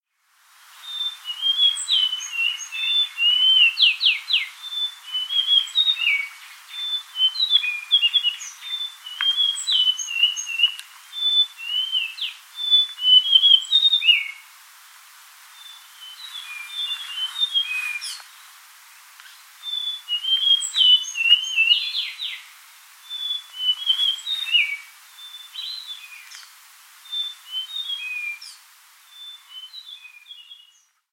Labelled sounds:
Brown Scrub Robin (Cercotrichas signata)
- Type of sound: song
- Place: Alexandria forest, Eastern Cape, South Africa
- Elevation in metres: 200
- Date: 2017-01-15 08:30
- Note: Two birds singing in close proximity to each other